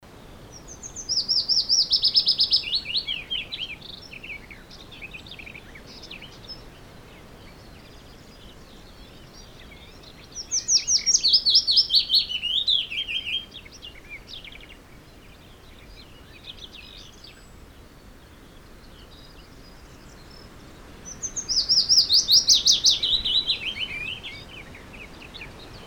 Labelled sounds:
Willow Warbler (Phylloscopus trochilus)
- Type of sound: song
- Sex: male
- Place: Ryedale District (near West Heslerton), North Yorkshire, England, United Kingdom
- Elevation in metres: 160
- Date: 2011-05-18 06:00
- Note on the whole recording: Willow warbler song soundscape ... not filtered ... binaural recording with dummy head